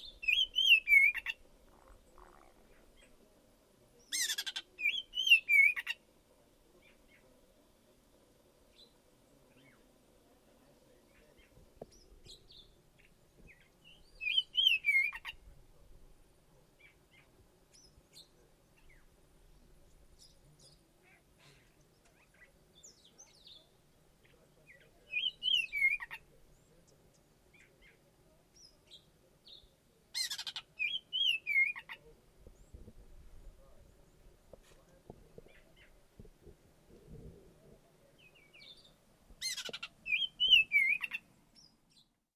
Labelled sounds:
Mocking Cliff Chat (Thamnolaea cinnamomeiventris)
- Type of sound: song